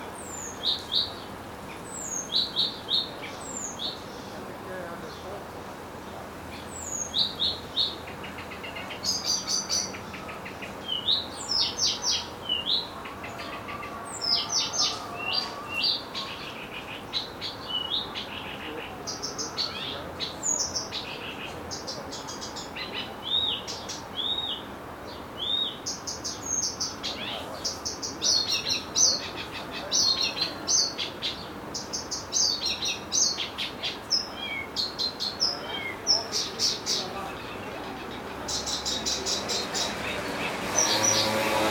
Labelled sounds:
Blyth's Reed Warbler (Acrocephalus dumetorum)
- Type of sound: song
- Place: Stockholm, Stockholm Municipality, Stockholms län, Sweden
- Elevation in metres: 30
- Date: 2021-06-02 18:39